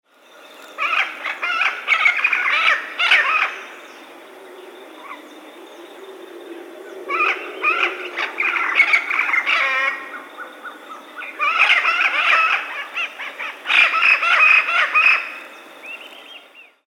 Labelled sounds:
Vinaceous-breasted Amazon (Amazona vinacea)
- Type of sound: song
- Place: Estancia Golondrina, Canindeyu, Paraguay
- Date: 2000-10-08